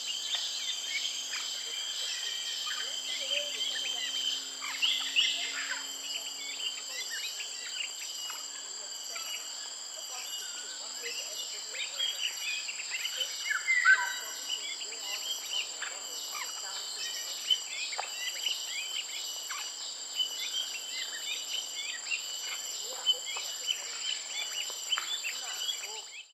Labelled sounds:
Green-backed Flycatcher (Ficedula elisae)
- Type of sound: subsong
- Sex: male
- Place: Upper Peirce Forest, Singapore
- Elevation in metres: 40
- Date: 2021-04-05 09:30